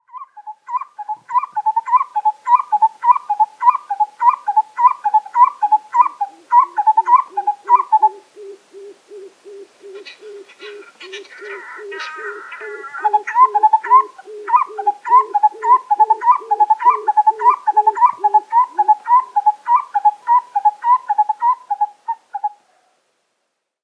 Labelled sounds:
Black-collared Barbet (Lybius torquatus)
- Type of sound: duet
- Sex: female, male
- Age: adult
- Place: City of Matlosana (near Klerksdorp), Southern DC, North West, South Africa
- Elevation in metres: 1400
- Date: 2021-05-15 16:00
- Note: Calling from top of tree in farm yard